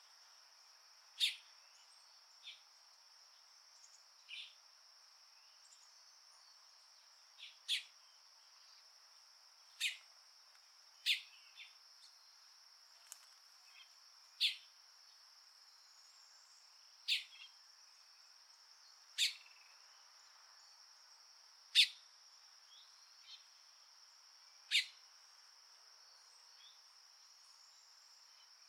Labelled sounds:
Lemon-rumped Tanager (Ramphocelus icteronotus)
- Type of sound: call
- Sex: female
- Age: adult
- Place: Pichincha: Mindo 1275 m, Ecuador
- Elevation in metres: 1300
- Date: 2023-08-19 17:00